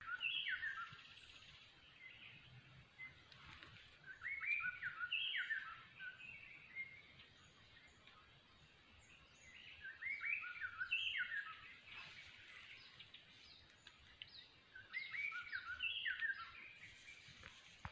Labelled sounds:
African Hill Babbler (Sylvia abyssinica)
- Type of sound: song
- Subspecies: abyssinica
- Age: adult
- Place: Loitokitok forest community, Kajiado County, Kenya
- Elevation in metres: 1900
- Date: 2021-12-05 9:53